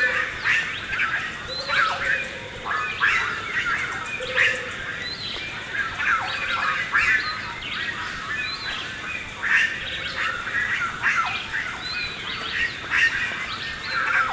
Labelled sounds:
Red-rumped Cacique (Cacicus haemorrhous)